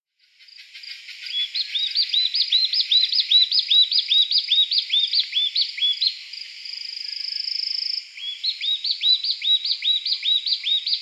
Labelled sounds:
Spot-backed Antbird (Hylophylax naevius)
- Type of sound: song
- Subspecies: inexpectatus
- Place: Manu Amazonia Lodge, Cuzco, Peru
- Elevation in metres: 200
- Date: 2009-07-21 09:30
- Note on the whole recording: ID certainty 100%. (Archiv. tape 542 side A track 75 seq. A)